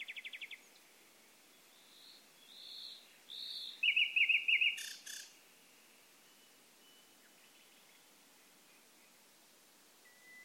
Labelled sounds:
Common Nightingale (Luscinia megarhynchos)
- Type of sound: song